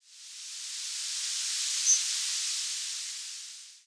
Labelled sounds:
Spotted Flycatcher (Muscicapa striata)
- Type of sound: nocturnal flight call
- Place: Arnhem, Arnhem, Gelderland, Netherlands
- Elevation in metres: 10
- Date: 2017-10-25 05:48